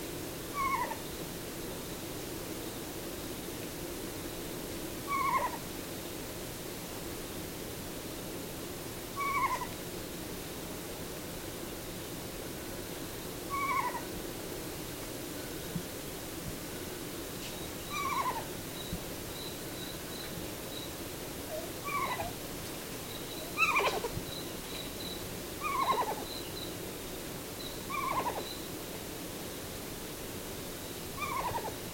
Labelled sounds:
Western Screech Owl (Megascops kennicottii)